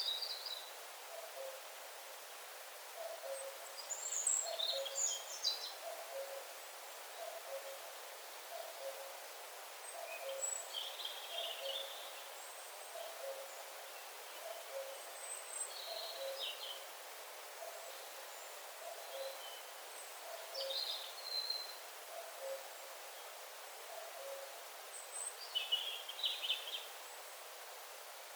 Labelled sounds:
European Robin (Erithacus rubecula)
- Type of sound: song